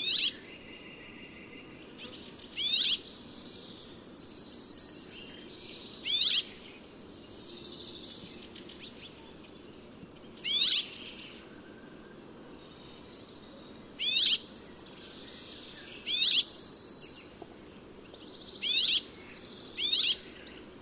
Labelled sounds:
Rock Sparrow (Petronia petronia)
- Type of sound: song